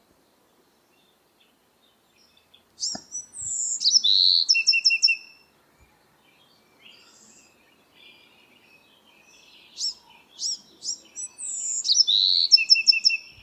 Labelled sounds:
Bewick's Wren (Thryomanes bewickii)
- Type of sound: song
- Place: Putah Creek Riparian Area, Davis, Yolo Cty, California, United States
- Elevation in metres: 20
- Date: 2019-06-01 08:00